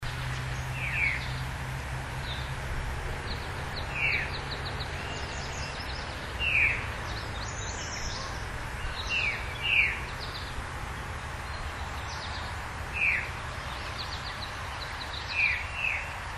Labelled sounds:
Veery (Catharus fuscescens)
- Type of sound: call
- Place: Vaseaux Lake, Okanagan Valley, British Columbia, Canada
- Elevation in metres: 320
- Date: 2012-05-27 11:00
- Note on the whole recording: Several individuals calling